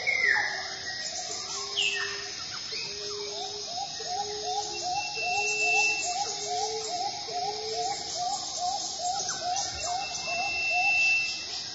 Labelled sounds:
Amboyna Cuckoo-Dove (Macropygia amboinensis)
- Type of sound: song